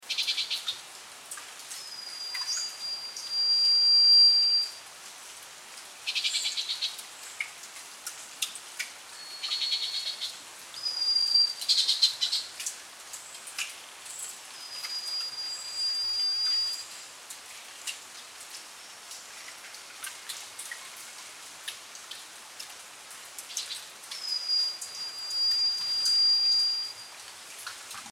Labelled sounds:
Black-throated Robin (Plesiodryas albonotata)
- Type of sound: song
- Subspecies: griseiventris
- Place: Bilbilokabip, Ok Tedi headwaters, Western Province, Papua New Guinea
- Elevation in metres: 1800
- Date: 2013-02-19 16:30
- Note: Some noise reduction applied